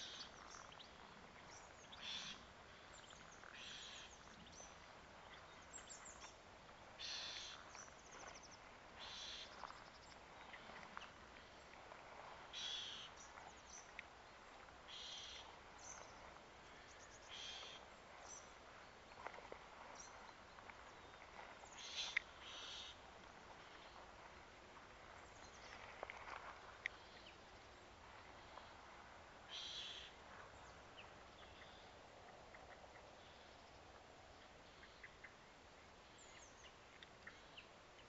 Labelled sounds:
Common Starling (Sturnus vulgaris)
- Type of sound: begging call